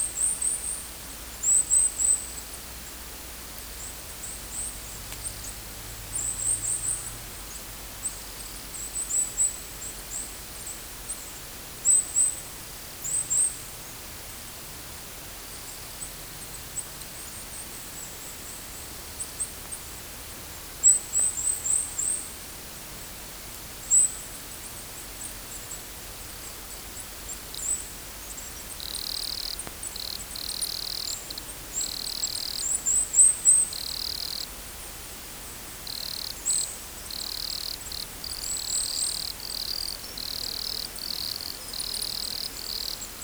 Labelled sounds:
Wood Cricket (Nemobius sylvestris)
- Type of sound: calling song